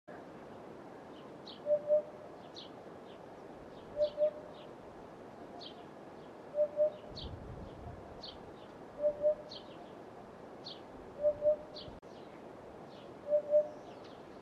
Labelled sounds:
Eurasian Hoopoe (Upupa epops)
- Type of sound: call, song
- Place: observatorio del acebuche, el rocío, huelva, andalucía, Spain
- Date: 2015-05-26